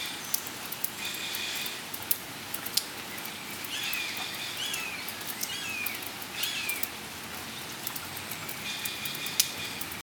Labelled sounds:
Common Starling (Sturnus vulgaris)
- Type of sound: song
- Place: Boulder Creek, Santa Cruz County, California, United States
- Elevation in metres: 170
- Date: 2016-03-13 09:30
- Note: Conditions: light rain, Beaufort 0, 54 F. Group of four European Starlings Sturnus vulgaris) perched in the crown of a redwood, recording is of one singing and mimicking a Red-shouldered Hawk (Buteo linneus). Habitat is residential neighborhood under second-growth redwood (Sequoia sempervirens) forest. Red-shouldered Hawks breed in this habitat, and European Starlings breed about 0.5 km away in more urbanized habitat